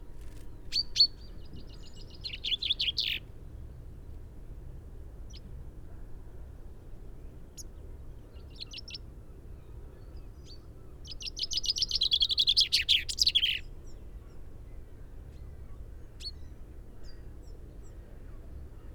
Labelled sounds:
Common Chaffinch (Fringilla coelebs)
- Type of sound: song
- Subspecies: coelebs
- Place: Ryedale District, (near Helperthorpe), North Yorkshire, England, United Kingdom
- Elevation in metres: 80
- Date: 2020-02-19 07:30